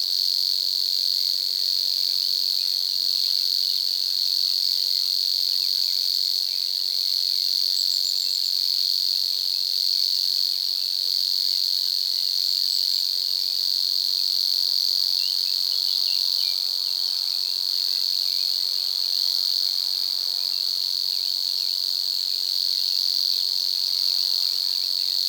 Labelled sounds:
Savi's Warbler (Locustella luscinioides)